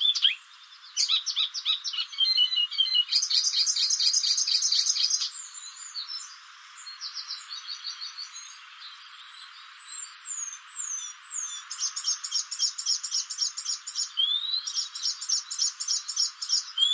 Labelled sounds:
Icterine Warbler (Hippolais icterina)
- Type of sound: song